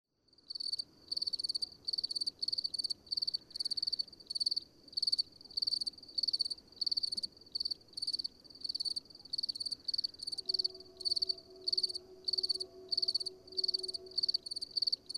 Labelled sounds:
Field Cricket (Gryllus campestris)
- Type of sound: song
- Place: Niewodnica Nargilewska, Podlaskie Voivodeship, Poland
- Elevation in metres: 140
- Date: 2016-06-08 22:30